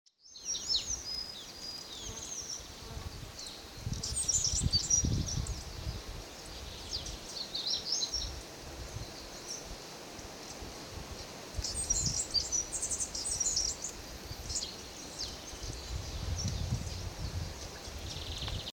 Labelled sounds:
Sooty Grassquit (Asemospiza fuliginosa)
- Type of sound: song
- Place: Jaú, São Paulo, Brazil
- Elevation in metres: 600
- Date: 2014-01-06 11:30